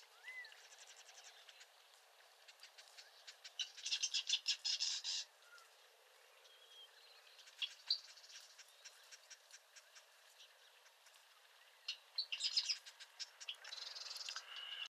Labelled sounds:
Marsh Wren (Cistothorus palustris)
- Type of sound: song